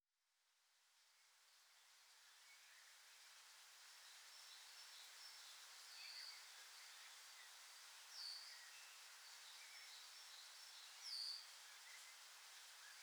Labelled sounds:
Blue Whistling Thrush (Myophonus caeruleus)
- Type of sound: song
- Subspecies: temminckii
- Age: adult
- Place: Ekologiälyq (near Almaty), Karasay District, Almaty Province, Kazakhstan
- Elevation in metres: 1400
- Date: 2023-06-12 05:30